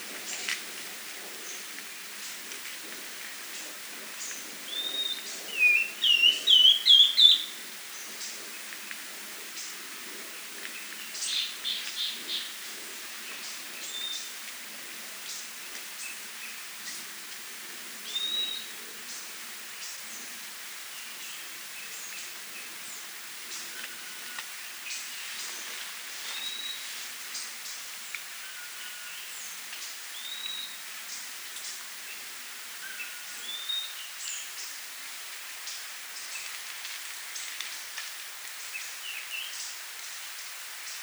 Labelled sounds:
Rufous Gnateater (Conopophaga lineata)
- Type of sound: song